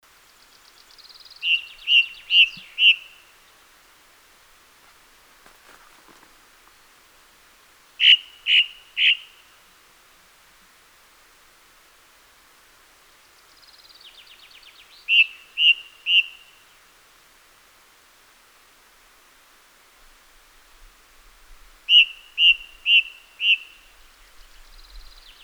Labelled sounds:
Ring Ouzel (Turdus torquatus)
- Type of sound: song
- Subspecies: alpestris
- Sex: male
- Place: Karkonosze National Park (near Szklarska Poreba), jeleniogórski, Dolnoslaskie, Poland
- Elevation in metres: 1200
- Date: 2013-05-02 11:00
- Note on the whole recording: Very usual motives for the region / typical song